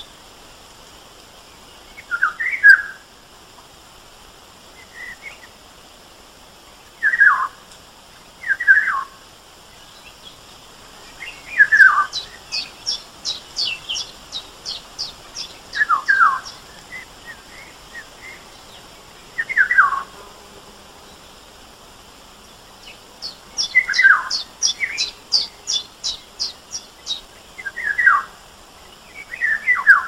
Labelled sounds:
Eurasian Golden Oriole (Oriolus oriolus)
- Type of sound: song